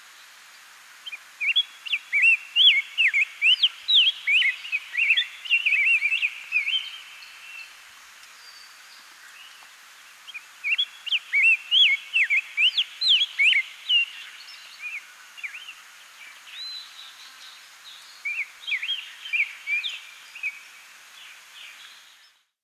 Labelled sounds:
Golden Grosbeak (Pheucticus chrysogaster)
- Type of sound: song